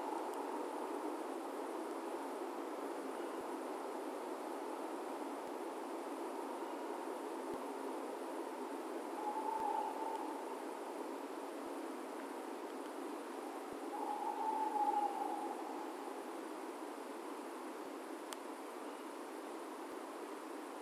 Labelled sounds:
Tawny Owl (Strix aluco)